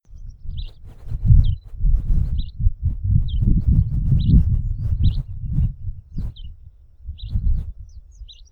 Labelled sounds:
Bran-colored Flycatcher (Myiophobus fasciatus)
- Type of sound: call
- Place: Wetland along the Iguaçu River - Curitiba - Paraná, Brazil
- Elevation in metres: 900
- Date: 2012-10-28 09:00